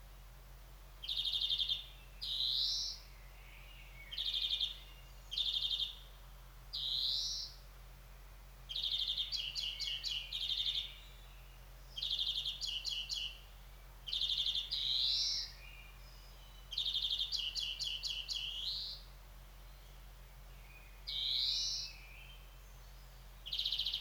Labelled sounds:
European Greenfinch (Chloris chloris)
- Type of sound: song